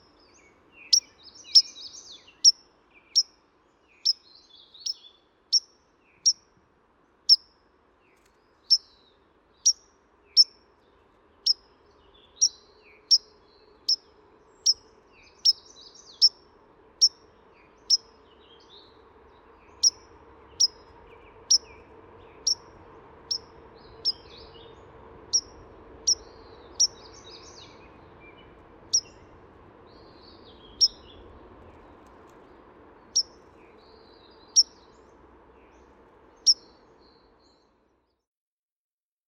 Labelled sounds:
White-throated Sparrow (Zonotrichia albicollis)
- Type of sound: call